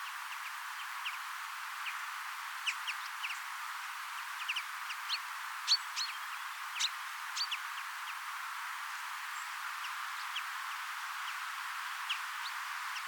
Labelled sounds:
Common Chaffinch (Fringilla coelebs)
- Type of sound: call
- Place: Gedser, Kroghage, Denmark
- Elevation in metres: 3
- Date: 2017-11-04 07:15
- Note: Call of birds (flock) on migration Filtering option 'high pass' used in Audacity. In addition, a volume increase applied